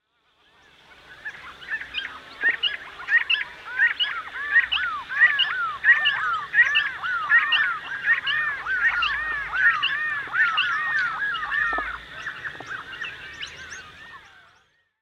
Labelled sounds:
Grey-crowned Babbler (Pomatostomus temporalis)
- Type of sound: song
- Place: Nyngan, New South Wales, Australia
- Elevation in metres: 180
- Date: 2015-10-12 07:00